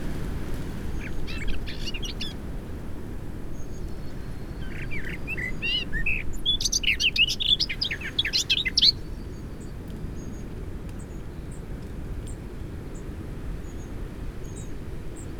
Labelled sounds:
Eurasian Blackcap (Sylvia atricapilla)